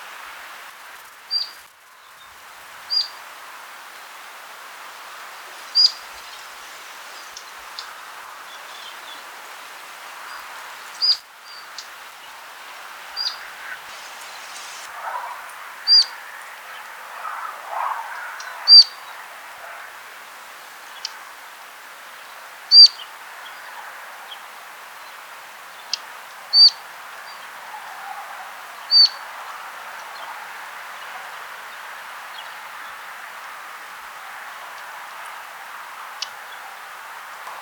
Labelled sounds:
Collared Flycatcher (Ficedula albicollis)
- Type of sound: call